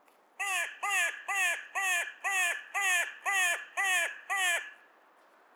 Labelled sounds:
Hooded Crow (Corvus cornix)
- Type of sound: call
- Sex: female
- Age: adult
- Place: Berlin-Kreuzberg, Mariannenplatz, Germany
- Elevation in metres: 40
- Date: 2023-09-20 07:09
- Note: Hooded crow (Corvus cornix): A female Hooded crow ("L.C.") greets the recordist. Urban park enviroment with maple, poplar, basswood and plane trees, and also some bushes and lawns. OM System LS-P5; Gain: 13 dB; NR: -12 dB; SNR-Quality: B (50 dB ISO / ITU). Weather: 18° C, light wind sw, fair sky